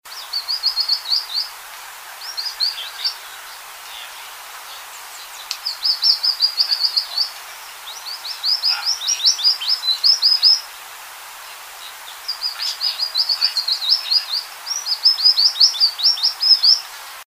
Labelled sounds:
Tropical Gnatcatcher (Polioptila plumbea)
- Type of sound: song
- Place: Trairi, Trairi, Ceara, Brazil
- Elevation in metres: 70
- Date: 2013-01-14 06:30